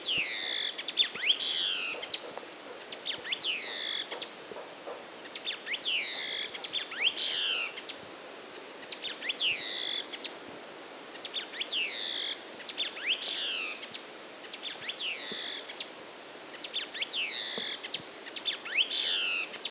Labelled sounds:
Bar-throated Minla (Actinodura strigula)
- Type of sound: call
- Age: adult
- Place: Matupi (near Lungpang), Mindat, Chin State, Myanmar
- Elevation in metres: 360
- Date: 2012-11-07 14:30